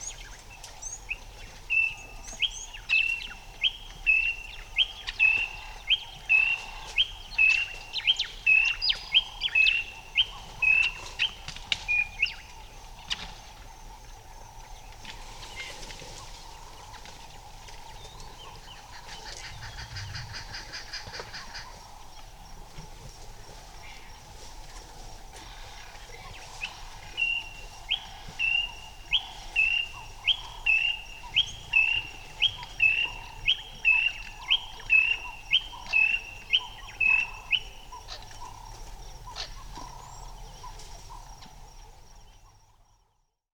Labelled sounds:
Greater Honeyguide (Indicator indicator)
- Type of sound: song